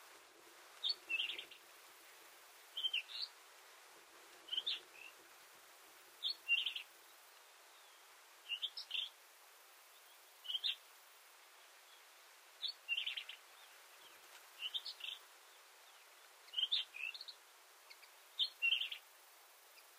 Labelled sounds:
Rufous-tailed Scrub Robin (Cercotrichas galactotes)
- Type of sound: song